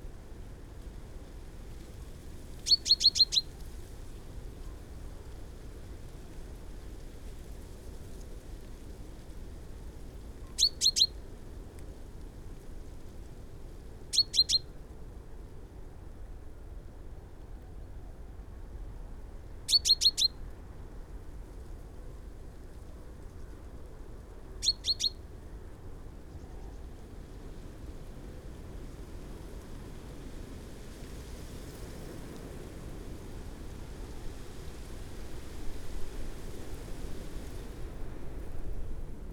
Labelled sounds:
Great Tit (Parus major)
- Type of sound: call